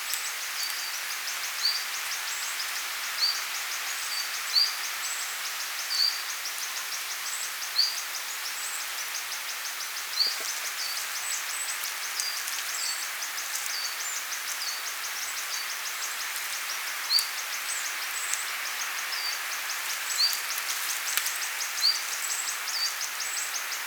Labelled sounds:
Red-flanked Bluetail (Tarsiger cyanurus)
- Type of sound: call
- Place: 西灵山(West Lingshan), Hebei, China
- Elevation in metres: 2170
- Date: 2023-07-01 13:18